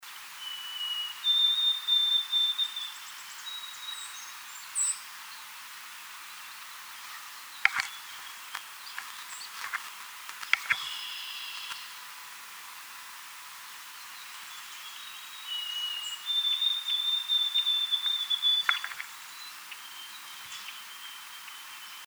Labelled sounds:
White-throated Sparrow (Zonotrichia albicollis)
- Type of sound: song
- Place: Paint Creek Heritage Area - Wet Prairie, Oakland County, Michigan, United States
- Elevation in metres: 260
- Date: 2016-04-28